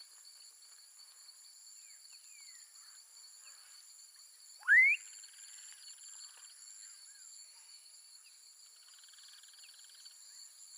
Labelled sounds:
Black-capped Donacobius (Donacobius atricapilla)